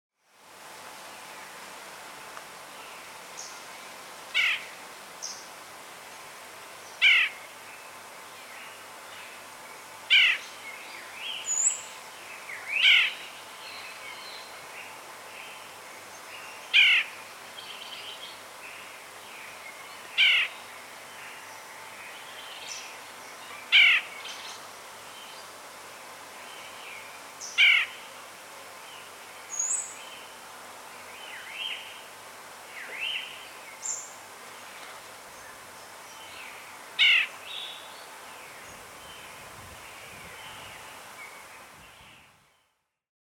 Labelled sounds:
Varied Triller (Lalage leucomela)
- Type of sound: call
- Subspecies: polygrammica
- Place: Agogo Range, Southern Highlands Province, Papua New Guinea
- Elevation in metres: 1415
- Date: 2022-09-17 09:50